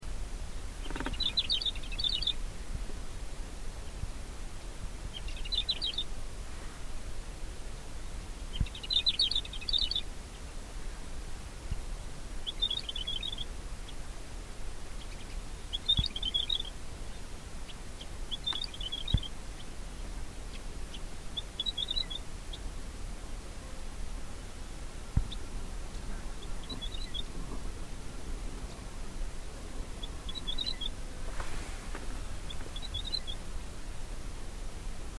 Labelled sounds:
Large-billed Lark (Galerida magnirostris)
- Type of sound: call
- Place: Cradock, Stormberg District, Eastern Cape, South Africa
- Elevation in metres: 1000
- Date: 2016-04-10 08:30